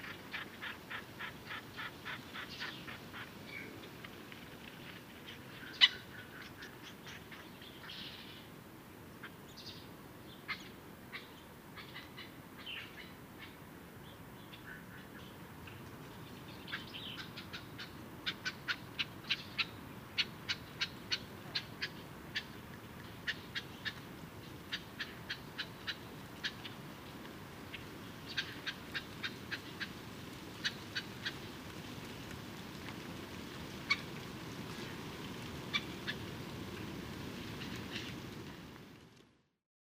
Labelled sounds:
Golden-fronted Woodpecker (Melanerpes aurifrons)
- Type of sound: call